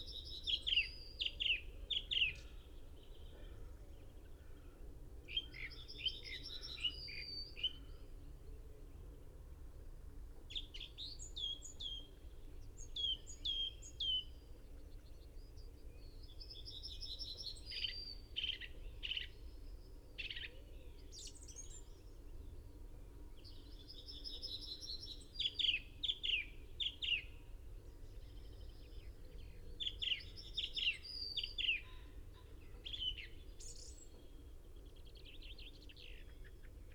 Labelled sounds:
Song Thrush (Turdus philomelos)
- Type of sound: song